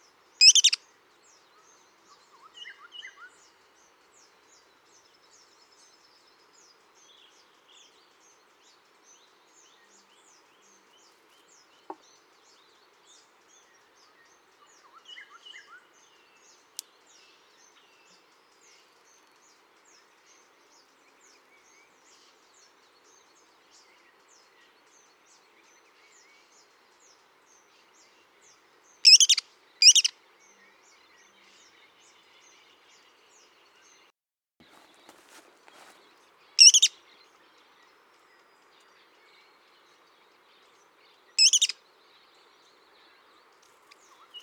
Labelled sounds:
Serra do Mar Tyrannulet (Phylloscartes difficilis)
- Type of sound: song